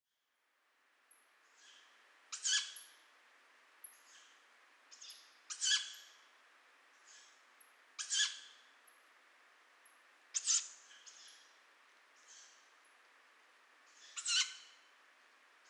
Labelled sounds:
Tawny Owl (Strix aluco)
- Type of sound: begging call
- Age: juvenile
- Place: Hayedo de Montegrande (near Páramo), Asturias, Principado de Asturias, Spain
- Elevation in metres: 1200
- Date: 2021-06-26 20:30